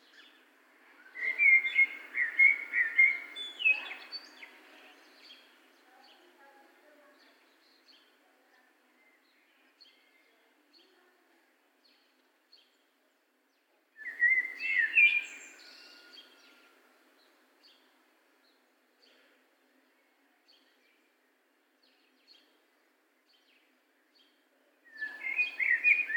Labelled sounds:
Common Blackbird (Turdus merula)
- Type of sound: song